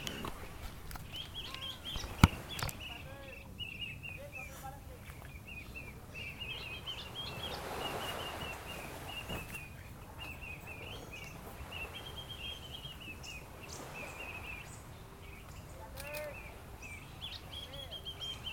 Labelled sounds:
Little Bronze Cuckoo (Chrysococcyx minutillus)
- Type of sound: call
- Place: Cleanergy Davao Mindanao, Philippines
- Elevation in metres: 1
- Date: 2018-05-20 08:00
- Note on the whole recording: Birds displaying